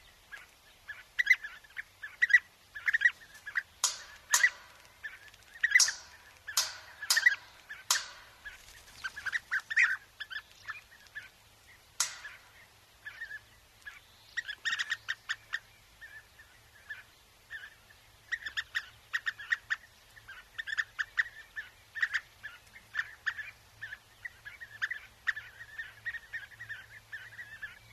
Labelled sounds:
European Bee-eater (Merops apiaster)